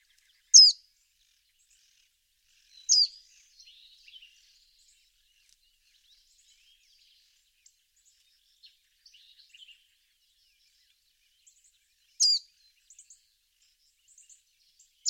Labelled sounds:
Verdin (Auriparus flaviceps)
- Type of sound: call
- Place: General Bravo, Nuevo León, Mexico
- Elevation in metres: 260
- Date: 2017-07-16 09:00